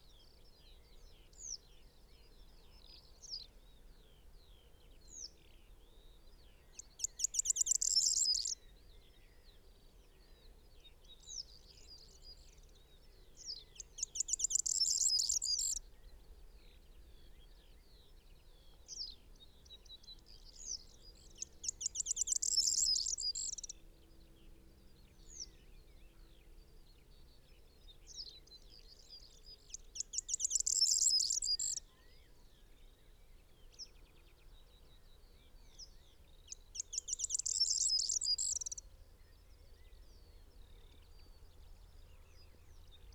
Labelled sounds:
Corn Bunting (Emberiza calandra)
- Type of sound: song